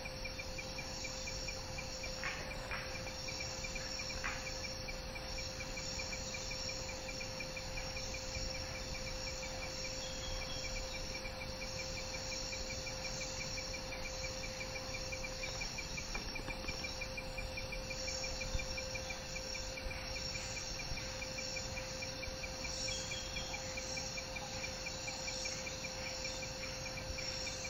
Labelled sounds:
Osteocephalus oophagus